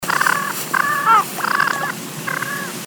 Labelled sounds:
Chinese Pond Heron (Ardeola bacchus)
- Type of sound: flight call
- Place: Chhrieave, nr Siem Reap, Cambodia
- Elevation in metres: 10
- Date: 2013-03-13 07:35